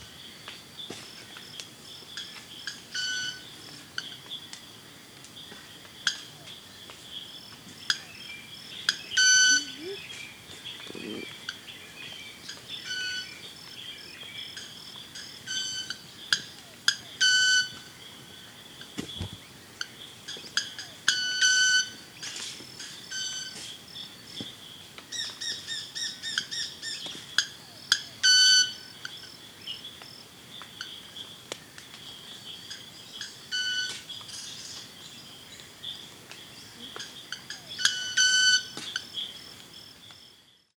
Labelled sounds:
Club-winged Manakin (Machaeropterus deliciosus)